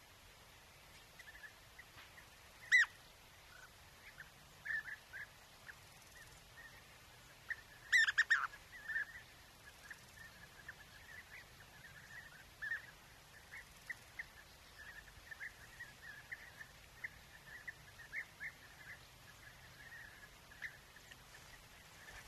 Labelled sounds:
European Bee-eater (Merops apiaster)